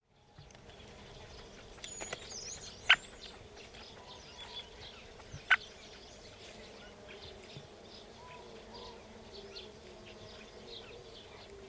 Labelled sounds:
White-backed Woodpecker (Dendrocopos leucotos)
- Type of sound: call
- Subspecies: leucotos
- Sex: male
- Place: Muraviovka Park, Russian Federation
- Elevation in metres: 120
- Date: 2016-05-09 10:13